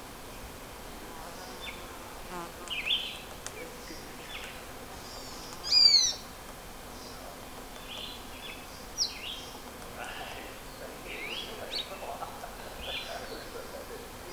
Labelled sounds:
Akiapolaau (Hemignathus wilsoni)